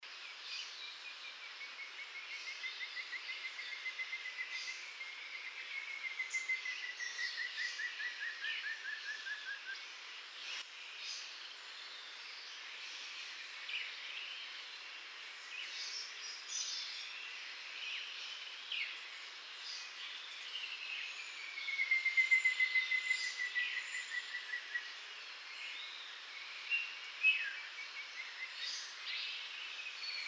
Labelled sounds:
Ivory-billed Woodcreeper (Xiphorhynchus flavigaster)
- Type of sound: call, song
- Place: Paval, Chiapas, Mexico
- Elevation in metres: 500
- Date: 2015-03-29 07:31